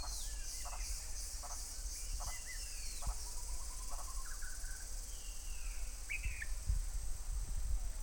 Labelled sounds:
Blue-bearded Bee-eater (Nyctyornis athertoni)
- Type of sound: call
- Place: Garbhanga Forest (near Guwahati), Kamrup Metropolitan, Assam, India
- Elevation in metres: 90
- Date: 2019-04-22 08:30